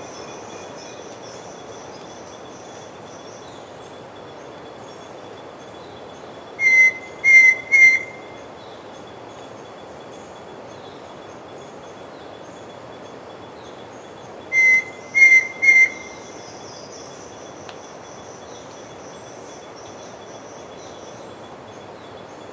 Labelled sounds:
White-bellied Antpitta (Grallaria hypoleuca)